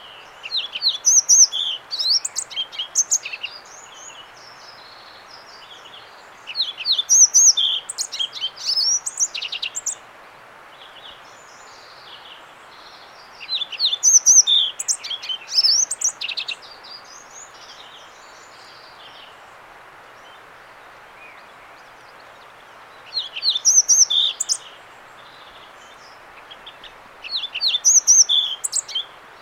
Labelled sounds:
Streaky Seedeater (Crithagra striolata)
- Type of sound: song